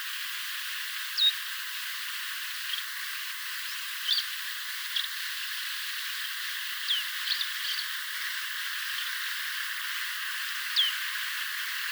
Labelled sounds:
Bolivian Blackbird (Oreopsar bolivianus)
- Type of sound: call